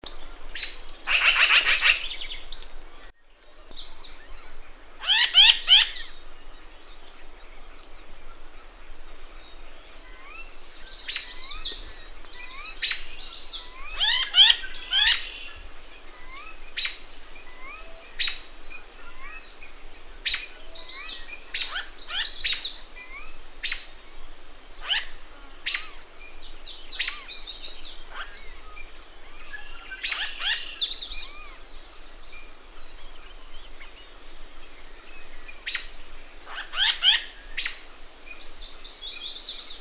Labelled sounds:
Black-billed Magpie (Pica hudsonia)
- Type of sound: call
- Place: 3 km south of Fishing Lake, SK, Canada
- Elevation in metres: 3
- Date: 2013-06-07 10:07
- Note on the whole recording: BBMA mobbed by EAKI Recorded on a Marantz PMD661 recorder using a Sennheiser ME66 microphone